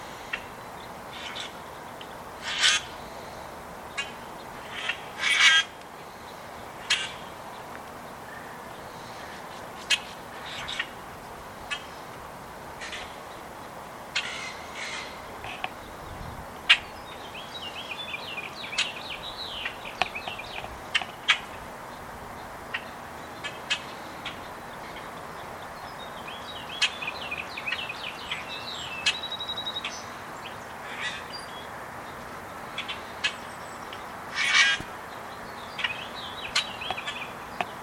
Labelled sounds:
Common Grackle (Quiscalus quiscula)
- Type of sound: call
- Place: Wegerzyn garden (near Dayton), Montgomery County, Ohio, United States
- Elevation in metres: 220
- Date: 2023-03-28 11:31